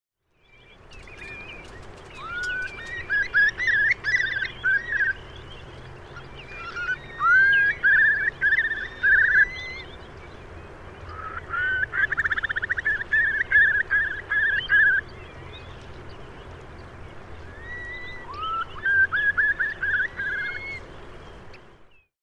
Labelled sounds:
Eurasian Curlew (Numenius arquata)
- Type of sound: call
- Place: Filim, Al Wusta Governorate, Oman
- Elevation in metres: 0
- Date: 2023-01-19 17:30